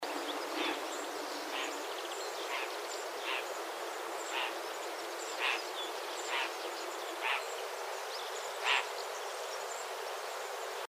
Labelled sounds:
Eurasian Hoopoe (Upupa epops)
- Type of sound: flight call
- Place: lora del río, sevilla, andalucía, Spain
- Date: 2015-04-16